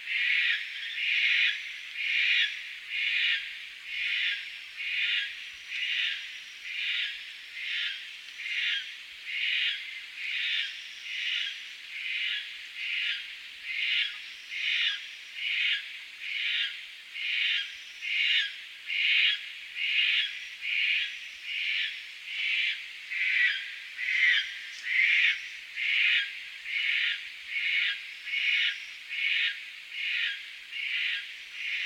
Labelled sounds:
Eastern Barn Owl (Tyto javanica)
- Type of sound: call